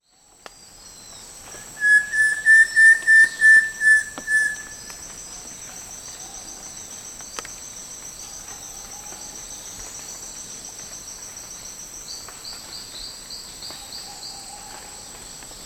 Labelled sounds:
Streak-chested Antpitta (Hylopezus perspicillatus)
- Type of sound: song
- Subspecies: lizanoi
- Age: adult
- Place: Estación Los Planes, PN Corcovado, Puntarenas, Costa Rica
- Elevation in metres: 180
- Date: 2023-07-06 09:14